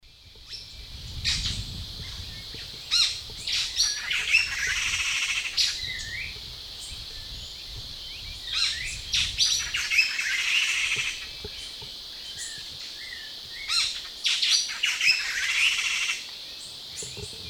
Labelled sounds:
Black-headed Saltator (Saltator atriceps)
- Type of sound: call
- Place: Reserva El Jaguar, Jinotega, Nicaragua
- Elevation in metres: 1300
- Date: 2011-04-01